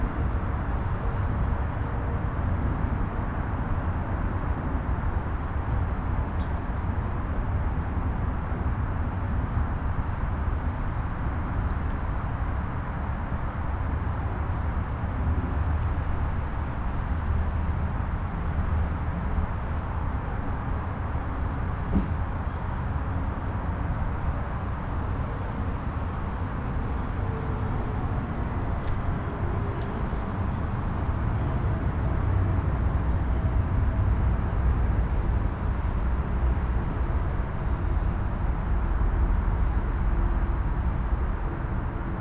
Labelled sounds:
Anaxipha exigua
- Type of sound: calling song
- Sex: male
- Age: adult
- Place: Yard, Croton, New York, United States
- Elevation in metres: 20
- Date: 2023-08-14 09:36
- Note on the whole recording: Habitat: suburban yard with hedges. A. exigua is the long, high, silvery trill. Though a tiny brown insect, exigua is still the largest and most boldly-marked Anaxipha ("brown trig") in North America, as well as the most abundant and wide-ranging there. In many northern areas of the United States it is the only member of its genus to be found. This nimble , fast climber looks nearly identical to A. thomasi and A. tinnulenta, but different from A. tinnulacita and A. vernalis, which overlap partially in range. While thomasi occurs at the edges of pine (and oak?) woods and vernalis occurs mostly in meadows, the others often share the habitat with exigua, and they can all be found singing together. A. exigua is found at the edges of woodlands and wetlands, usually in low vegetation not far above ground level. Like other Anaxipha, it ascends at night to forage and is thus easier to see. It can be distinguished from other species in the genus by the high pulse rate of its song and, from A. vernalis, also by pitch and season. A. exigua sings from August to October, day and night. The song, much smoother and more even than that of Phyllopalpus pulchellus, forms a droning background to late summer and autumn days along with other Trigonidiidae species. In the heat of the middle of the day, the song becomes much higher and thinner, sometimes in the pitch range of the Neonemobius ground-crickets. The usual common name is Say's trig, though it is sometimes also called Say's bush-cricket. The names commemorate American entomologist Thomas Say, who first described this species in 1825. The word "trig" is a shortening of the family name Trigonidiidae